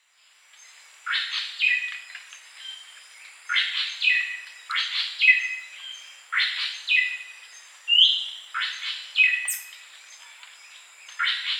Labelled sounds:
Greater Racket-tailed Drongo (Dicrurus paradiseus)
- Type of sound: call
- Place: Lower Kinabatangan River, Sabah, Borneo, Malaysia
- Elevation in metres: 20
- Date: 2015-07-23 17:30